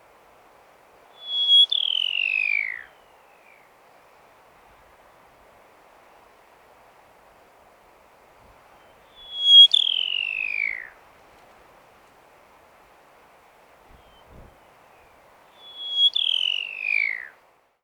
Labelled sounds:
African Rock Pipit (Anthus crenatus)
- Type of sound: song